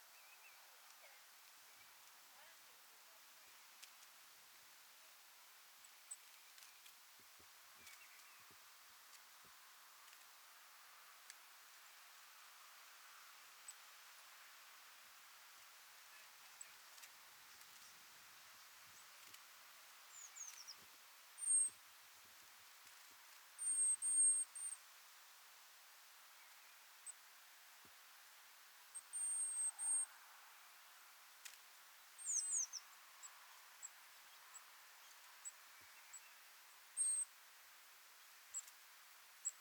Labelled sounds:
Eurasian Blue Tit (Cyanistes caeruleus)